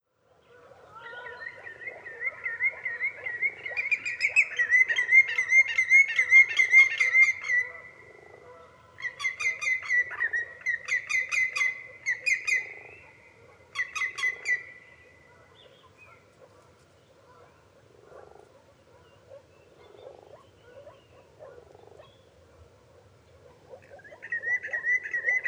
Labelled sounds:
Common Greenshank (Tringa nebularia)
- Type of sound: song
- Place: Kylören, Västerbottens län, Sweden
- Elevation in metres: 0
- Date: 2022-05-09 04:30